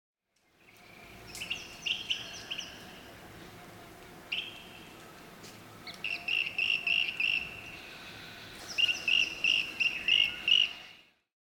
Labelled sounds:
Rainbow Bee-eater (Merops ornatus)
- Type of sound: call
- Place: Kakadu National Park (near Kakadu), Northern Territory, Australia
- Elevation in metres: 80
- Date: 2012-10-10 08:00